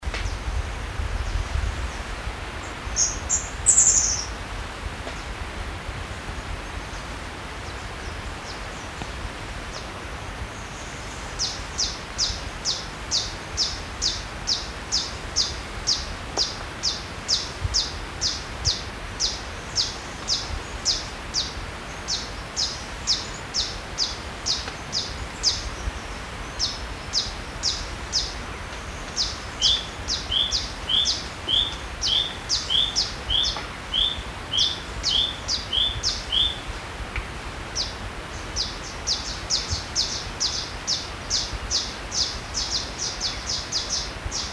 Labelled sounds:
Roraiman Flycatcher (Myiophobus roraimae)
- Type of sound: song
- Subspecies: rufipennis
- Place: Zamora-Chinchipe: Filo de Chumbiriatza, tepui 4.5 km SW Las Orchideas, above "Cabañas Yankuam", Nangaritza Valley, Ecuador
- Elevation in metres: 1550
- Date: 2007-04-10 06:40